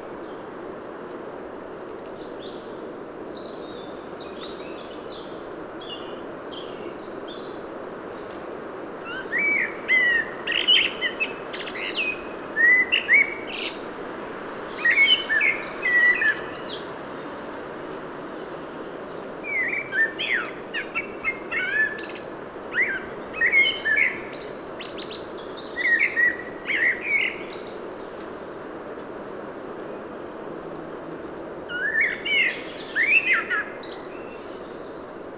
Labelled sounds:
Common Blackbird (Turdus merula)
- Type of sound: song